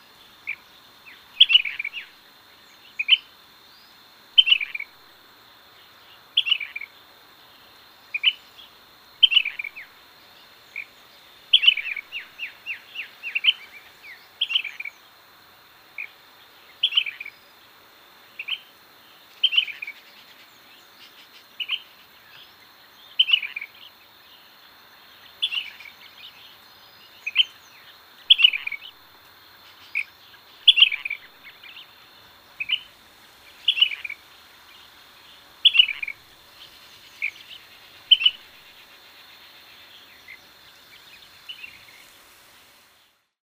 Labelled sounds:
Ash-throated Flycatcher (Myiarchus cinerascens)
- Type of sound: dawn song